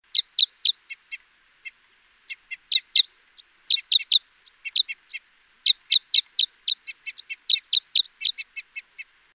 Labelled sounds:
Red Crossbill (Loxia curvirostra)
- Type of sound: call
- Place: Gmina Bukowina Tatrzańska (near Zakopane), tatrzański, małopolskie, Poland
- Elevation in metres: 1000
- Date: 2015-11-15 11:30
- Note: Flock of about 15 birds